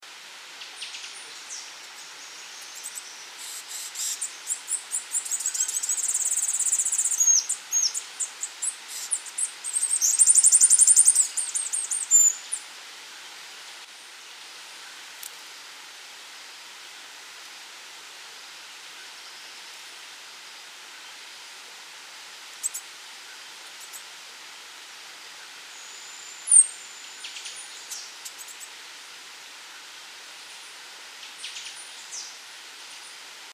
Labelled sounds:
Temminck's Seedeater (Sporophila falcirostris)
- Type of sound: call, song
- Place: Intervales State Park. Carmo road, Brazil
- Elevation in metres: 900
- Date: 2002-08-13 14:24